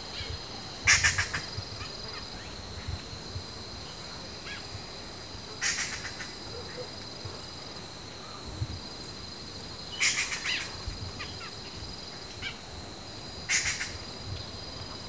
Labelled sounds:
Band-backed Wren (Campylorhynchus zonatus)
- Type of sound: song